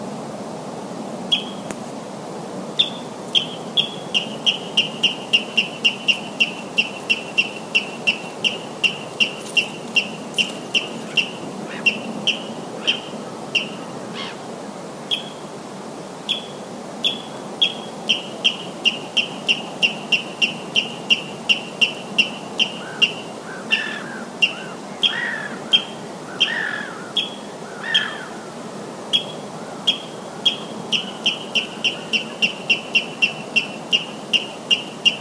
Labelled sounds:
Water Rail (Rallus aquaticus)
- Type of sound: song
- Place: Bergafjärden, Sundsvall, Västernorrlands län, Sweden
- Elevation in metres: 0
- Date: 2017-05-08 22:30